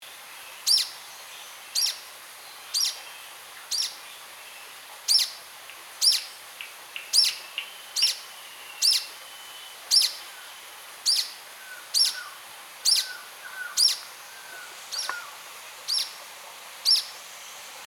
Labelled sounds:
Golden-bellied Flycatcher (Myiodynastes hemichrysus)
- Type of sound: call
- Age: adult
- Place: RNA El Dorado, Sierra de Santa Marta, Magdalena, Colombia
- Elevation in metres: 2000
- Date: 2023-08-15 06:00
- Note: About 5m away near lodge in cloud forest. *note: according to the most recent IOC update (13.2) it appears this species in this location is considered part of M. hemichrysus and not M. chrysocephalus as the XC map indicates